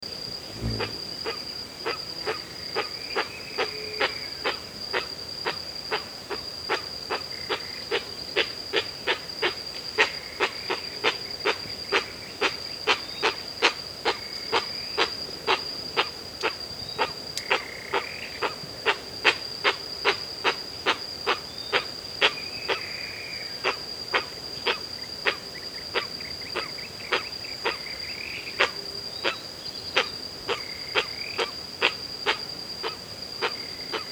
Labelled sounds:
Rusty-margined Guan (Penelope superciliaris)
- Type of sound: alarm call, call
- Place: Andaraí, State of Bahia, Brazil
- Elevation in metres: 850
- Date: 2020-02-23 06:00